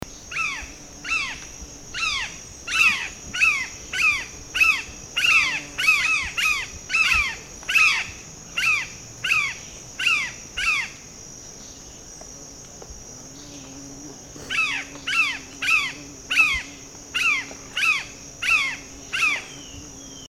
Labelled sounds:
Azure Jay (Cyanocorax caeruleus)
- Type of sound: song
- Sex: female, male
- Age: adult
- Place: RPPN Volta Velha - Sede, Brazil
- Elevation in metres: 10
- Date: 2021-01-11 07:30